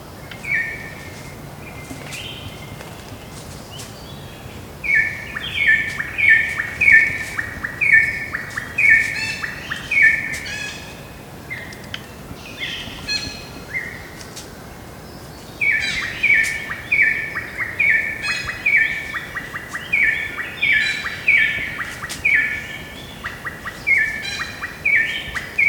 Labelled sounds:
Greater Racket-tailed Drongo (Dicrurus paradiseus)
- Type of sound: song
- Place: Cát Tiên National Park, Vietnam
- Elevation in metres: 130
- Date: 2023-03-04 07:02